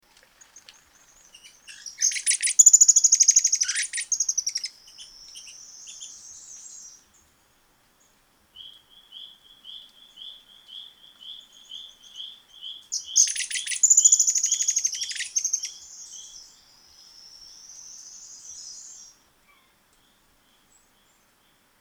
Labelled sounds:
Roraiman Flycatcher (Myiophobus roraimae)
- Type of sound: call, song
- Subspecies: rufipennis
- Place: Tepui Trail, Cabañas Yankuam, Zamora-Chinchipe, Ecuador
- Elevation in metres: 1500
- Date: 2013-01-30 10:00
- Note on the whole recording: calls/song in response to playback from one of a trio of birds, with calls from some of the others occasionally audible in the background. These birds were moving through the subcanopy of fairly tall forest on a steep slope in an area mostly made up of stunted forest on sandy soil. In response to playback one bird would fly in, and then the others would join it, at which point one of them (not sure which) would start vocalizing